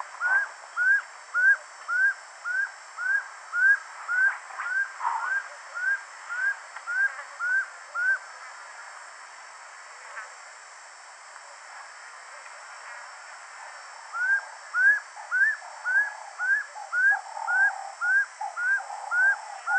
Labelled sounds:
Common Scimitarbill (Rhinopomastus cyanomelas)
- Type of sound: song